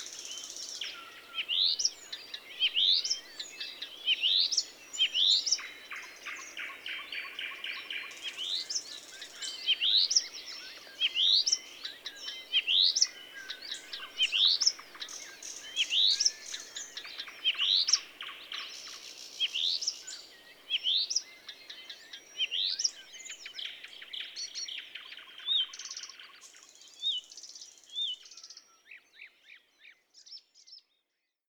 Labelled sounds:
Blyth's Reed Warbler (Acrocephalus dumetorum)